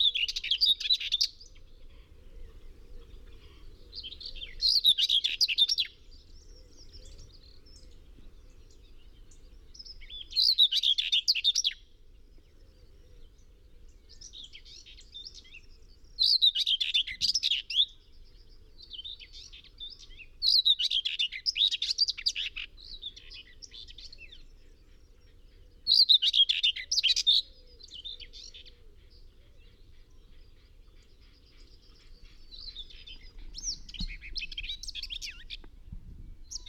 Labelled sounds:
Common Whitethroat (Curruca communis)
- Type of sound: song